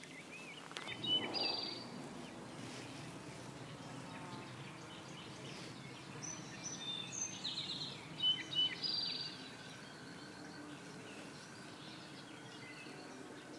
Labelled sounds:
Eastern Towhee (Pipilo erythrophthalmus)
- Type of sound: song